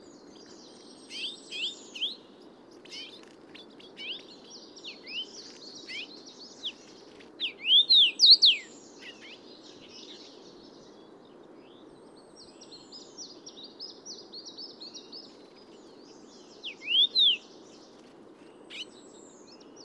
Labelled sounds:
Common Rosefinch (Carpodacus erythrinus)
- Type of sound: call, song
- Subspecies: erythrinus
- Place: Bjelaja Uba, Kazakhstan
- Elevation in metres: 738
- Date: 2011-05-20 06:08